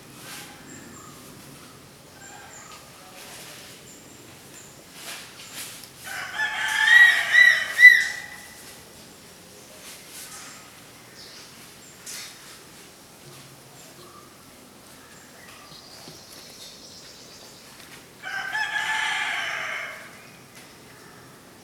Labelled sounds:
Crested Serpent Eagle (Spilornis cheela)
- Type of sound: call